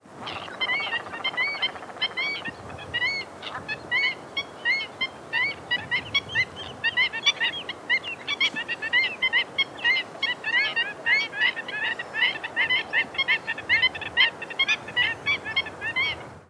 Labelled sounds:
Black-winged Stilt (Himantopus himantopus)
- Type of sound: call
- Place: Salinas Forte do Rato, Tavira, Faro District, Portugal
- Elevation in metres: 0
- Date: 2022-01-24 17:14